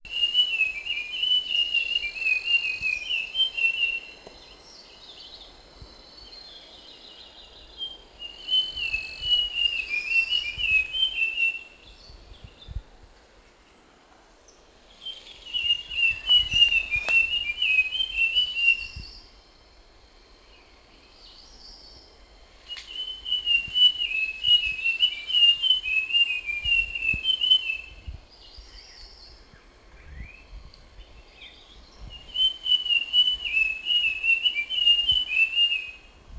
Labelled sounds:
Blue-fronted Blue Flycatcher (Cyornis hoevelli)
- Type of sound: song
- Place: Lore Lindu National Park, Sulawesi, Indonesia
- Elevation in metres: 1900
- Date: 2010-08-20 08:00